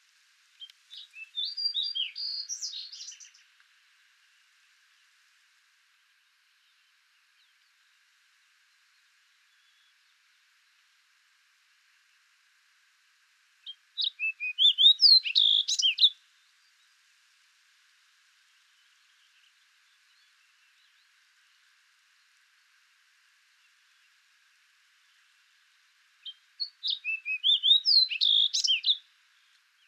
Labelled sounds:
Slate-colored Fox Sparrow (Passerella schistacea)